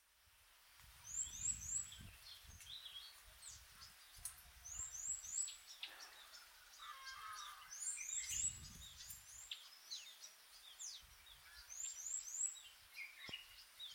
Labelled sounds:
Red-cheeked Cordon-bleu (Uraeginthus bengalus)
- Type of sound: call
- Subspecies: brunneigularis
- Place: Maruri, Nairobi, Kenya
- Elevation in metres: 1600
- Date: 2015-12-06 10:30